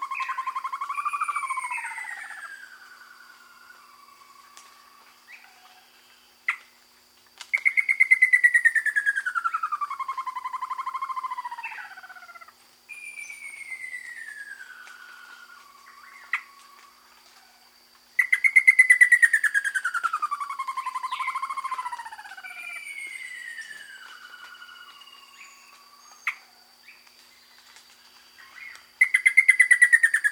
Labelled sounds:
Slaty Bristlefront (Merulaxis ater)